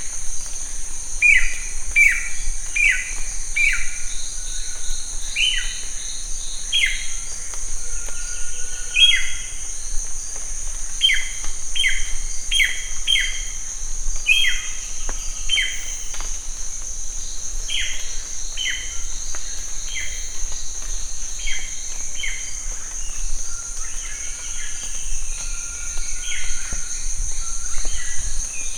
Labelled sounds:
Scarlet-rumped Cacique (Cacicus microrhynchus)
- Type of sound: song